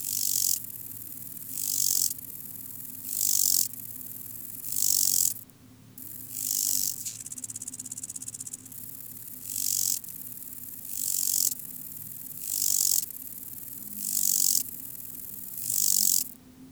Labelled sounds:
Lesser Marsh Grasshopper (Chorthippus albomarginatus)
- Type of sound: courtship song